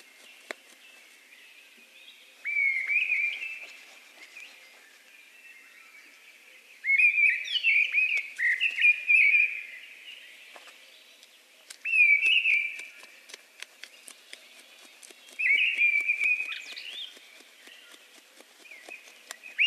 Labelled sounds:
Mistle Thrush (Turdus viscivorus)
- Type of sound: song